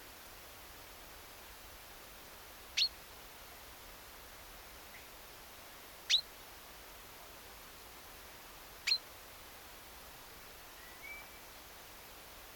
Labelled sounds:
Common Chaffinch (Fringilla coelebs)
- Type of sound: call